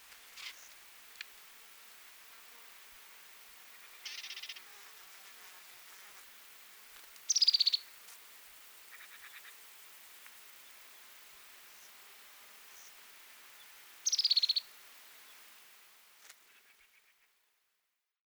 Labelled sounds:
Azure Tit (Cyanistes cyanus)
- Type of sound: call